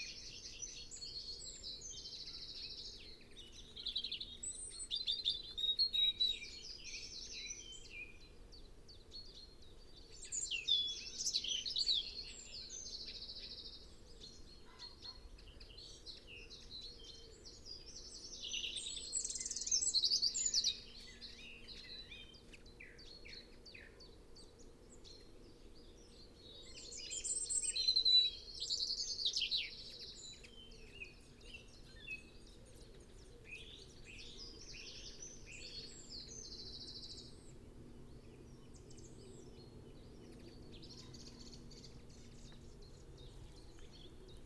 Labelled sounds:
European Robin (Erithacus rubecula)
- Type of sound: song